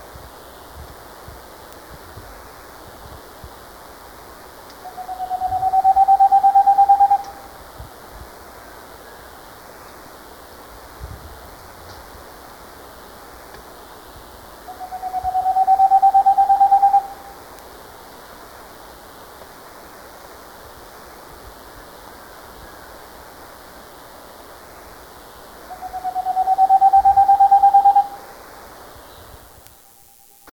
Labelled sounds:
Moustached Antpitta (Grallaria alleni)
- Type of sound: song